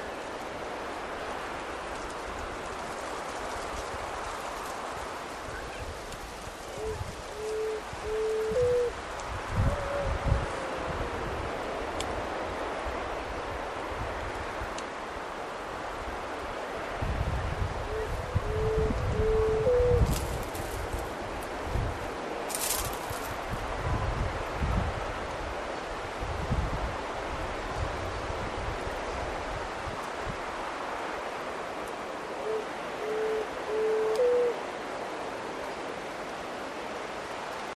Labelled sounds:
West Peruvian Dove (Zenaida meloda)
- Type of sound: song